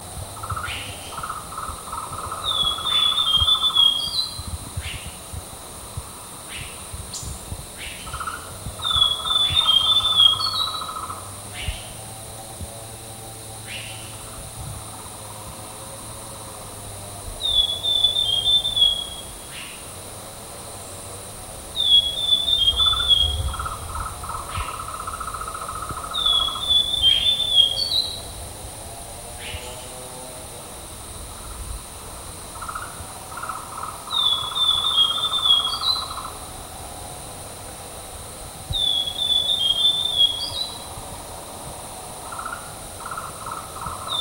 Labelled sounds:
Pale Blue Flycatcher (Cyornis unicolor)
- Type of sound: song
- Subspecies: cyanopolia
- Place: Licin, Banyuwangi, Jawa Timur, Indonesia
- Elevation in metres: 900
- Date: 1990-06-25 08:20